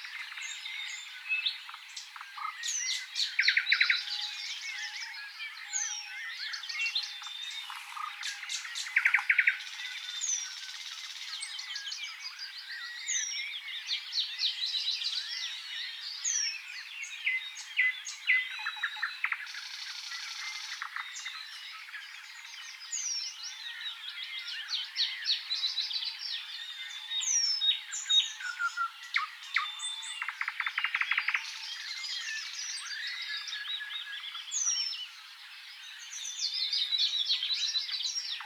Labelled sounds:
Eurasian Penduline Tit (Remiz pendulinus)
- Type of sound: call